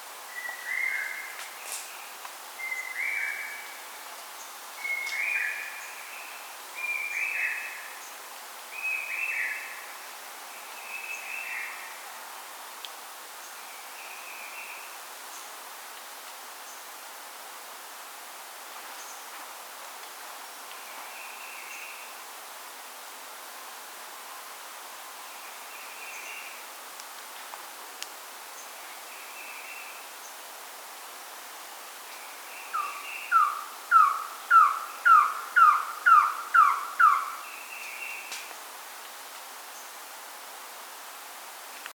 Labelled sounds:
Red-headed Trogon (Harpactes erythrocephalus)
- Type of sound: song